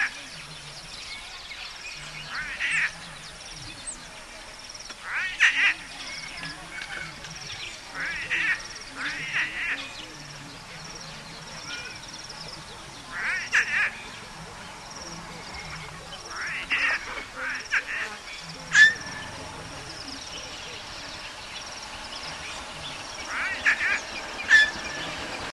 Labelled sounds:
Splendid Starling (Lamprotornis splendidus)
- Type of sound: song